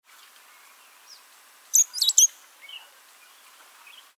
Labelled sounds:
Silverbird (Empidornis semipartitus)
- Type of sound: call
- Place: Paraa, Murchinson Falls National Park, NW Uganda, Uganda
- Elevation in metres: 650
- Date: 2015-03-10 17:32